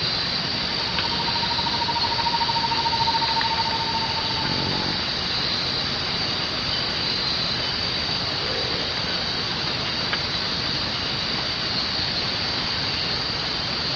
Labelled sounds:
Foothill Screech Owl (Megascops roraimae)
- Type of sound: song